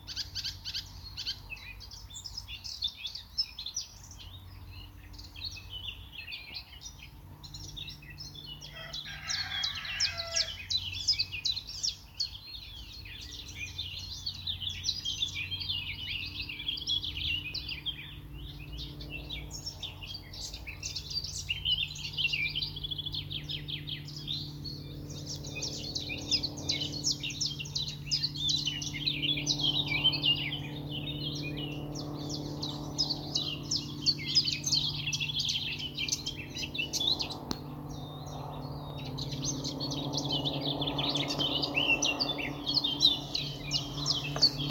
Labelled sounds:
Icterine Warbler (Hippolais icterina)
- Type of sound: song